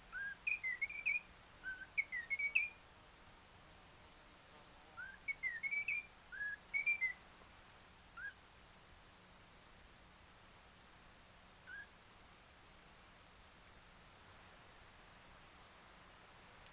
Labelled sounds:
Munchique Wood Wren (Henicorhina negreti)
- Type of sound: song